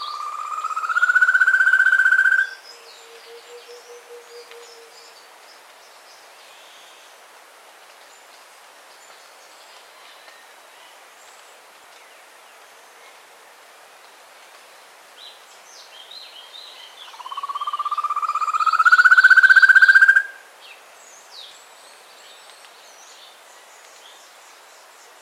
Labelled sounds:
Rufous-tailed Antthrush (Chamaeza ruficauda)
- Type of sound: song